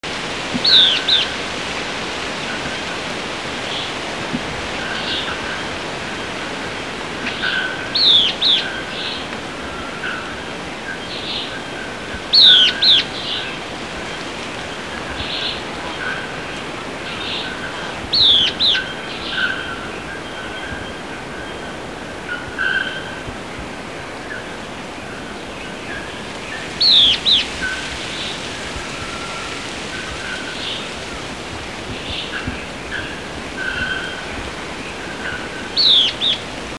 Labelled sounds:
Euler's Flycatcher (Lathrotriccus euleri)
- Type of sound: call
- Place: Caminho da Graciosa, Parana, Brazil
- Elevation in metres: 1000
- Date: 2006-12-19 00:36